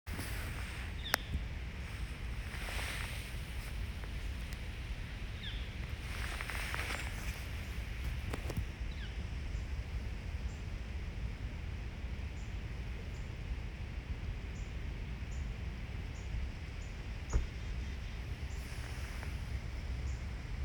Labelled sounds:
Northern Flicker (Colaptes auratus)
- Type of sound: call
- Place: Island of Montreal (near Montréal), Communauté-Urbaine-de-Montréal, Québec, Canada
- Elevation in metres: 140
- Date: 2020-10-04 10:15
- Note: Originally suspected Evening Grosbeak, but have now clearly and obviously resolved as NOFL. Bird was flushed but not well seen. In poplars along edges of cemetery hill. Apologies for the less-than-ideal recording